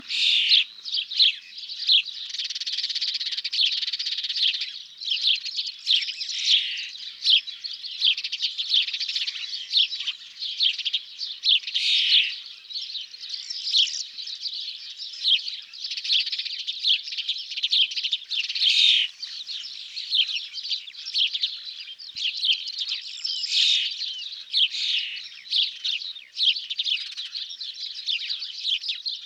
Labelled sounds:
Spotless Starling (Sturnus unicolor)
- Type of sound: alarm call, call, flight call
- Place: Hoya de Huesca/Plana de Uesca (near Montmesa), Huesca, Aragón, Spain
- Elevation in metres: 420
- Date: 2022-05-22 19:00